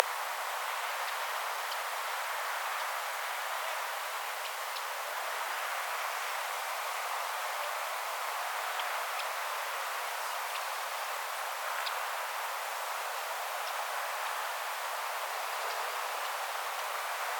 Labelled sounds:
Saltmarsh Sparrow (Ammospiza caudacuta)
- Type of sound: call
- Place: South Amboy, Middlesex County, New Jersey, United States
- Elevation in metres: 0
- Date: 2020-08-07 13:00